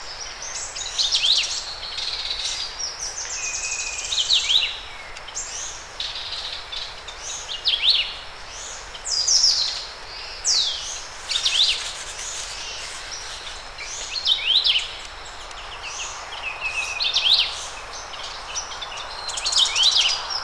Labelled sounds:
Buff-cheeked Greenlet (Pachysylvia muscicapina)
- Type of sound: song
- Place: Lower escalera, Bolivar, Venezuela
- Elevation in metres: 200
- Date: 2002-08-02 09:00
- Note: ID certainty 100%. (Archiv. tape 158 side A track 28 seq. A)